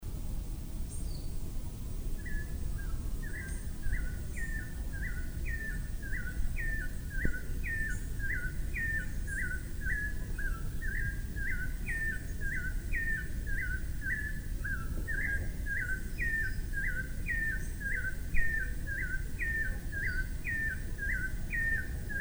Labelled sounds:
Forest Thrush (Turdus lherminieri)
- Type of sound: Song
- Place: Deshaies, Guadeloupe, France
- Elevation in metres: 40
- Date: 2006-03-22 17:30
- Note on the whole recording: In atypical xerophitic coastal forest